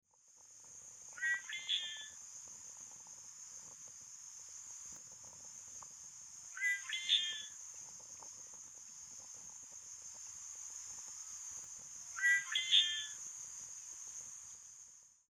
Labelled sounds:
Red-winged Blackbird (Agelaius phoeniceus)
- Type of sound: song
- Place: Laguna el Jocotal, El Tránsito, San Miguel, El Salvador
- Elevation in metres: 30
- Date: 2016-01-17 08:00